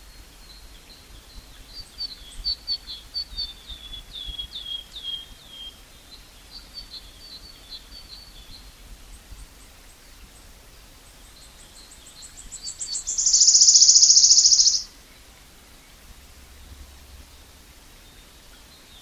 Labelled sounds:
Wood Warbler (Phylloscopus sibilatrix)